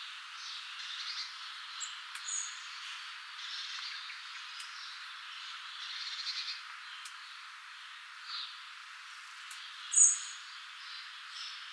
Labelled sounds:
Eurasian Blue Tit (Cyanistes caeruleus)
- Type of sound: 'alarm angry'